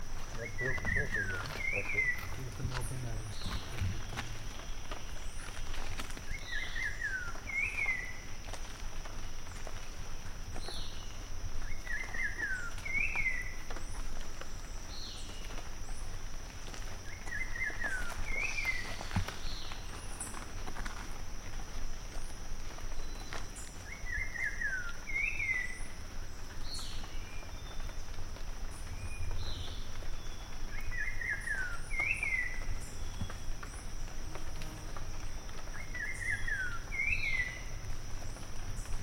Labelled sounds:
Slate-colored Grosbeak (Saltator grossus)
- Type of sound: song
- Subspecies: grossus
- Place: Ridge south of Miazi, Nangaritza, Zamora-Chinchipe, Ecuador
- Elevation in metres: 1100
- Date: 2020-02-01 10:16